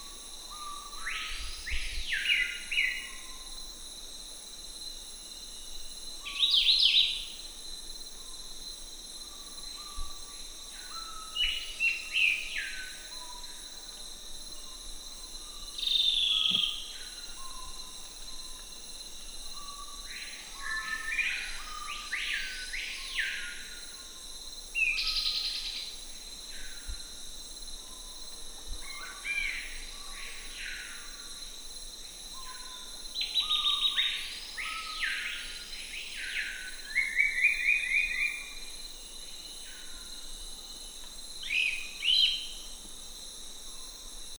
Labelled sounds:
Lawrence's Thrush (Turdus lawrencii)
- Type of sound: song